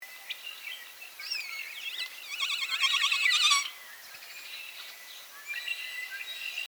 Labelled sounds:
Great-tailed Grackle (Quiscalus mexicanus)
- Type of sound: song
- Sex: male
- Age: adult
- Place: Cibola National Wildlife Refuge (near Cibola), La Paz County, Arizona, United States
- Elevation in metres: 70
- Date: 2020-05-24 05:30
- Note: About 20m away in grassy/shrubby area with scattered cottonwoods, near marshy irrigation canal